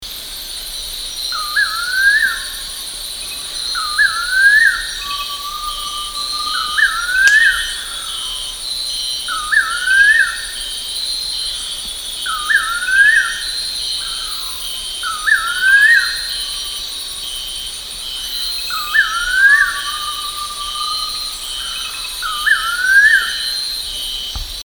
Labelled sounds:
Silky-tailed Nightjar (Antrostomus sericocaudatus)
- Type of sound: song
- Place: Bolpebra, Nicolas Suarez, Pando Department, Bolivia
- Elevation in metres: 280
- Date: 2019-08-14 20:35